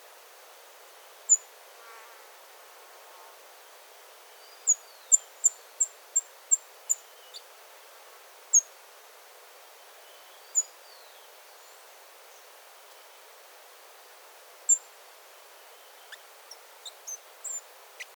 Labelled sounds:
Indigo Flowerpiercer (Diglossa indigotica)
- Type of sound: call